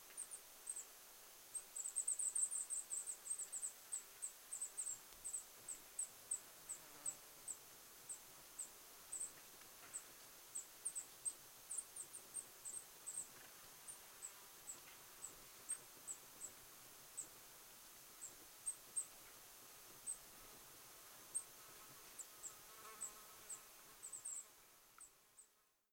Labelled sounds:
Golden-crowned Kinglet (Regulus satrapa)
- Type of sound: call